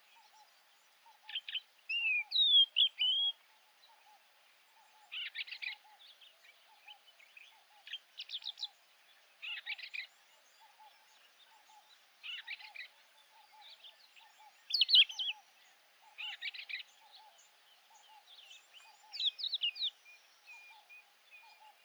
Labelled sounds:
Crested Lark (Galerida cristata)
- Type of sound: song